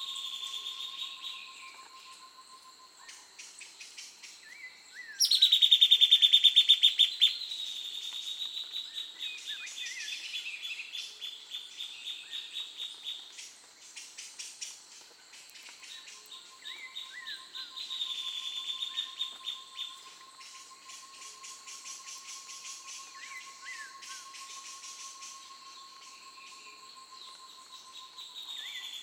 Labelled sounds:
Lesser Woodcreeper (Xiphorhynchus fuscus)